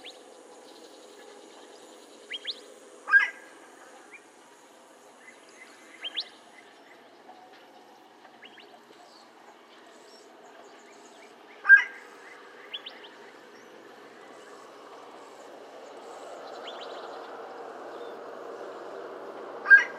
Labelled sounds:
Elegant Quail (Callipepla douglasii)